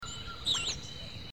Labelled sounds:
Greenish Elaenia (Myiopagis viridicata)
- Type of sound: call?
- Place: Paraje María Soledad, Dpto Gral Belgrano, Misiones, Argentina
- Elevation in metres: 320
- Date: 2006-10-24